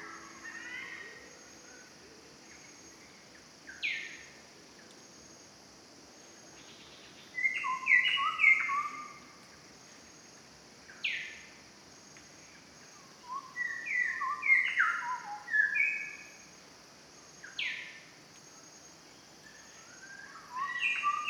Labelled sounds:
Rusty Pitohui (Pseudorectes ferrugineus)
- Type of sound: song